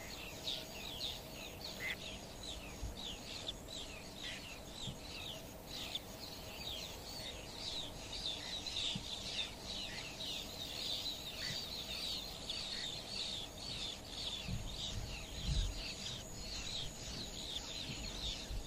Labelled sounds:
Whiskered Tern (Chlidonias hybrida)